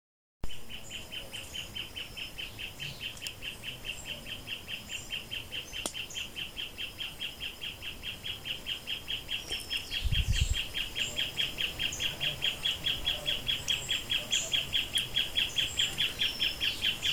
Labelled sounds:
Magdalena Tapaculo (Scytalopus rodriguezi)
- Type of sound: song
- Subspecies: rodriguezi
- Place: Planadas, Tolima, Colombia
- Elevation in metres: 2200
- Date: 2020-02-08 08:00